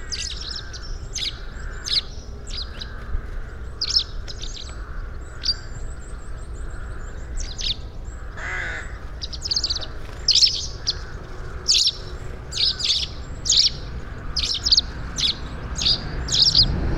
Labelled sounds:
White Wagtail (Motacilla alba)
- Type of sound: call